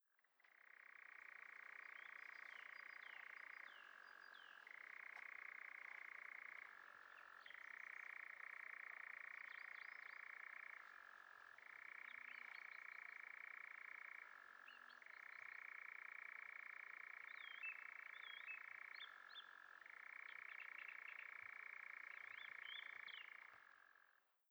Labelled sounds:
European Nightjar (Caprimulgus europaeus)
- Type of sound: song
- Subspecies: europaeus
- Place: Hellendoorn, Hellendoorn, Overijssel, Netherlands
- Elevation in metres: 40
- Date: 2022-07-12 22:23
- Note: Ruis enigszins verwijderd, high-passfilter toegepast